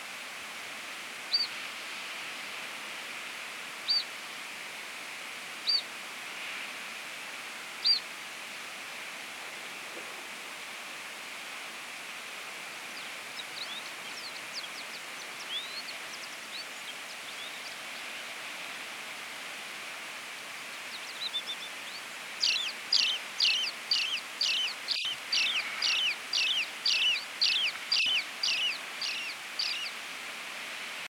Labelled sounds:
Drakensberg Rockjumper (Chaetops aurantius)